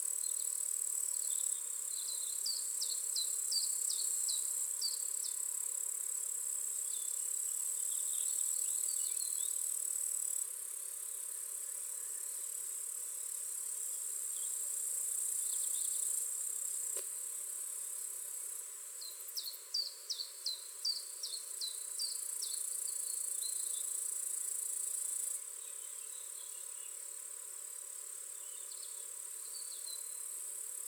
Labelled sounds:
Common Chiffchaff (Phylloscopus collybita)
- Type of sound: call, song
- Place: Bobingen / Schwettinger -in Bayern, Germany
- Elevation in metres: 516
- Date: 2018-07-18
- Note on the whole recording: " ..& tret calls" -- at a little heath with trees and bushes ...recorded with a cheap chinese audio-spystick, that was fastened there, at a chain-link fence of a afforest area, ....20 cm above ground ... "...so at this place are quite loud to hear various grasshoppers : ...mainly e.g.: upland green grasshopper [Tettigonia cantans] -- & : meadow grasshopper [Pseudochorthippus parallelus, syn.: Chorthippus parallelus] .. -sound was trapped- .. for 3 days --Wednesday 18.-Saturday 21.07.2018 -- place: (( KUSApoleWOIDsanktuAT037 )) . -....(( SANKTU-Hege!! )) date/time now: > ... starts at Wednesday 18.07.2018 at 12 pm ...till later evening the analyze of these birds, so isn't shure...cause all NOT SEEN ! here: grasshoppers sound are increase now {see 10:16 min. ..also} ... evening sound. birds seems to be late evening: Turdus merula background noise can be some times: traffic noise & plane & rodent & rattl of the fence . ... all birds of this timer-session ---heath 07.2018--- see here . ... hearing the sound: please use no headspeakers -- strong noise possible!! .... regulate carefully volume . .... ... plus my former recordings at this place - heath -are here